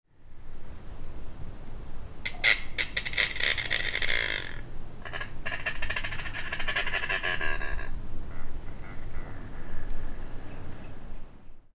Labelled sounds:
Anhinga (Anhinga anhinga)
- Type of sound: call
- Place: Naples, Collier County, Florida, United States
- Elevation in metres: 0
- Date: 2022-02-27 14:19